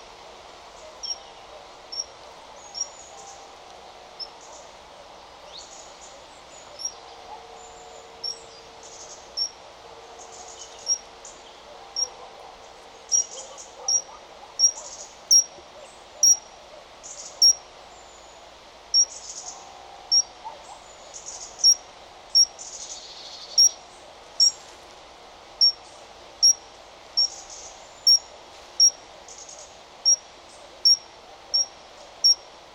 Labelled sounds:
Short-toed Treecreeper (Certhia brachydactyla)
- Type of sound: call